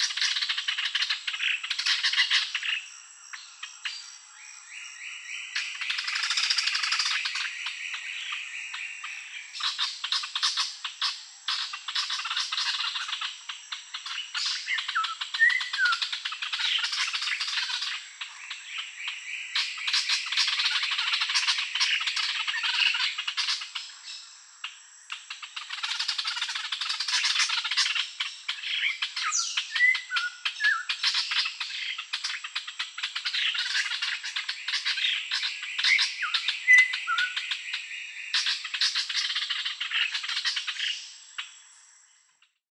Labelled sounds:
Black-cheeked Ant Tanager (Habia atrimaxillaris)
- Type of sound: call